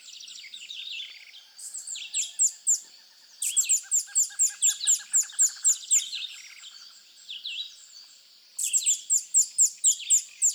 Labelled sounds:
White-chinned Sapphire (Chlorestes cyanus)
- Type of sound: song